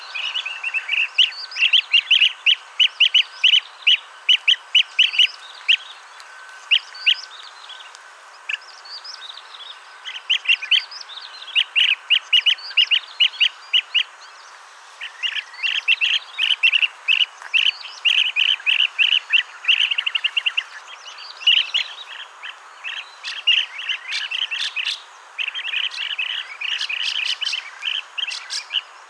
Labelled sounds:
Blue-tailed Bee-eater (Merops philippinus)
- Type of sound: call
- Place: San Tin Fishponds, New Territories, Hong Kong, China
- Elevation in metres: 5
- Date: 2020-04-23 10:00